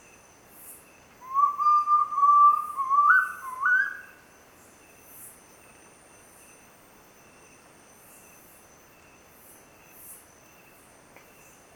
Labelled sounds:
Oriental Bay Owl (Phodilus badius)
- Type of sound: song